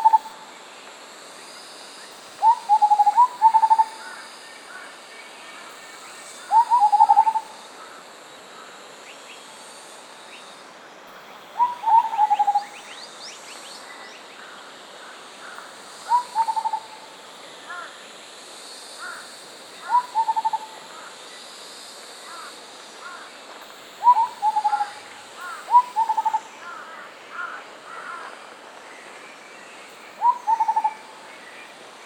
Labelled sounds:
White-browed Scimitar Babbler (Pomatorhinus schisticeps)